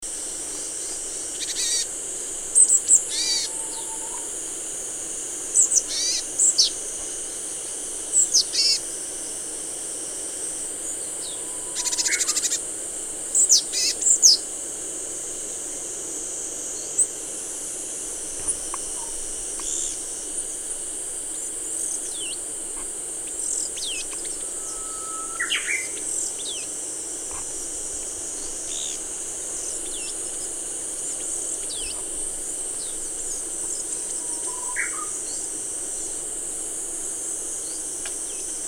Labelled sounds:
Varied Tit (Sittiparus varius)
- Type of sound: call
- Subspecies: amamii
- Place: Oku area, Kunigami, Okinawa Prefecture, Japan
- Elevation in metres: 190
- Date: 2013-06-13 15:54